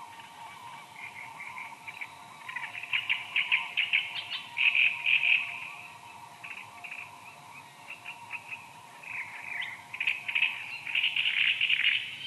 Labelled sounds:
Great Reed Warbler (Acrocephalus arundinaceus)
- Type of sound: song